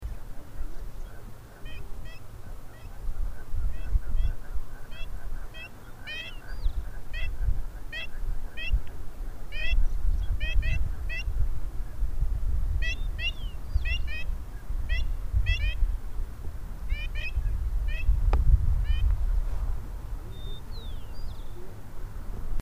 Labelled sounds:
Andean Avocet (Recurvirostra andina)
- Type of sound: song
- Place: Abra Pampa, Cochinoca, Jujuy Province, Argentina
- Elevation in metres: 3500
- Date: 2013-01-20 12:00